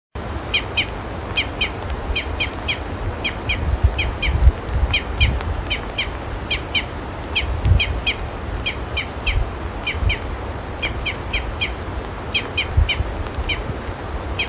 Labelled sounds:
Red Crossbill (Loxia curvirostra)
- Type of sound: alarm call
- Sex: male
- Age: adult
- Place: Srath Brùra, Cataibh, Na Gaidhealtachd, Na h-Alba, United Kingdom
- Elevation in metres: 30
- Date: 2022-04-22 15:35
- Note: An adult male Red Crossbill, call type n6, calling to a female incubating on a nest nearby